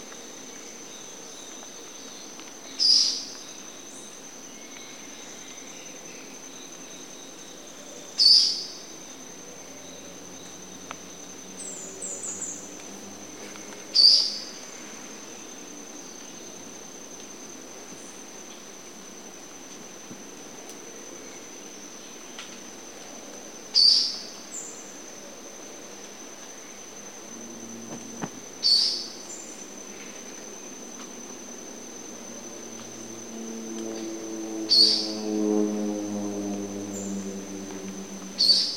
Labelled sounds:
Plain-brown Woodcreeper (Dendrocincla fuliginosa)
- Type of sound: call
- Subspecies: ridgwayi
- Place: Rio Palenque, Patricia Pilar, Los Rios, Ecuador
- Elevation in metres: 180
- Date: 2017-11-14 08:30
- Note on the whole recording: Calling from a large patch of apparently ornamental bamboo